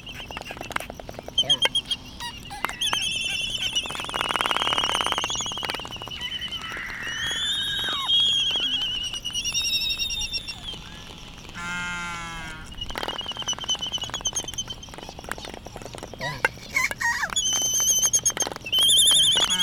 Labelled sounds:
Laysan Albatross (Phoebastria immutabilis)